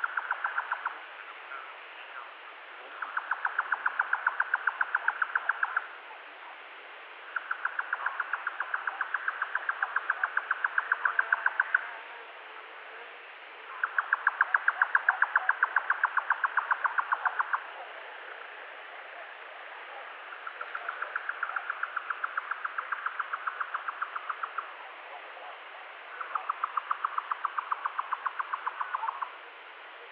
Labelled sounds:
Grey Nightjar (Caprimulgus jotaka)
- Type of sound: song